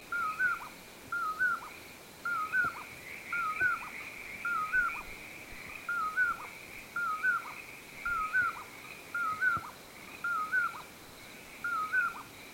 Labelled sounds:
Common Poorwill (Phalaenoptilus nuttallii)
- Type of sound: song
- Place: Millard Canyon Campground, Los Angeles County, California, United States
- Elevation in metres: 550
- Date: 2016-05-17 21:28
- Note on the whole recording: Recorded in chaparral on a south-facing slope on a bright moonlit night. Temperature: about 15 C. Frogs in the canyon behind me are also audible as is another poorwill in the background.. Equipment: Sony PCM-M10 recorder and a Sennheiser MKE-400 microphone. Modifications to the file: cropped at the beginning